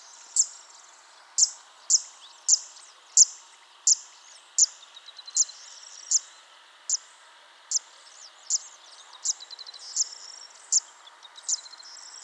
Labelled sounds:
Zitting Cisticola (Cisticola juncidis)
- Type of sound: song
- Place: Aljarafe (near Isla Mayor), Sevilla, Andalucía, Spain
- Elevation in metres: 0
- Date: 2018-05-07 09:00